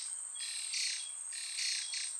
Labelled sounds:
Spotted Antbird (Hylophylax naevioides)
- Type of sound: call
- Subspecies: naevioides
- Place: Luis Vargas Torres (Cab. en Playa de Oro) (near Playa de Oro), Eloy Alfaro, Esmeraldas, Ecuador
- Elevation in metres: 90
- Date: 2019-11-07 16:00